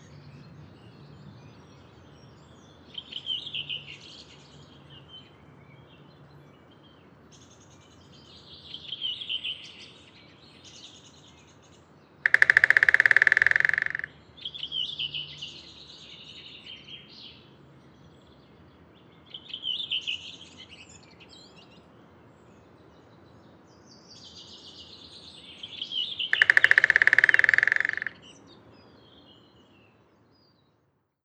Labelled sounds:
White-backed Woodpecker (Dendrocopos leucotos)
- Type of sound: drumming